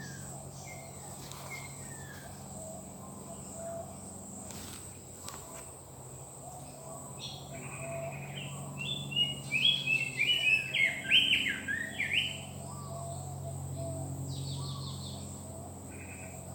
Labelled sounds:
Grey Whistler (Pachycephala simplex)
- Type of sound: song